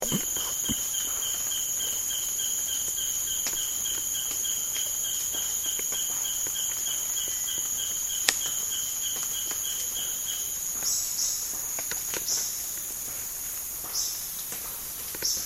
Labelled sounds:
Tacarcuna Tapaculo (Scytalopus panamensis)
- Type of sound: alarm call
- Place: Cuchila del lago, cerro Takarkuna, corregimiento de Jilgal, municipio de Unguía, Choco, Colombia
- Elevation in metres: 1500
- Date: 2010-08-07 11:00